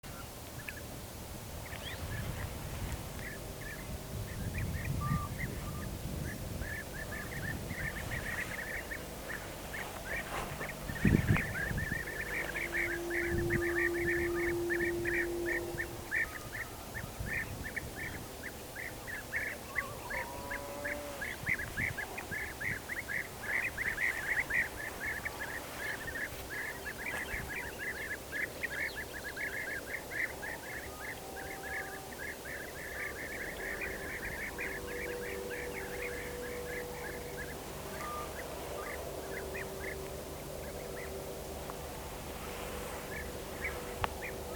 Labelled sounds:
European Bee-eater (Merops apiaster)
- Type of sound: flight call
- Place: Shieli District, Kyzylorda Province, Kazakhstan
- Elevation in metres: 140
- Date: 2014-05-02 07:30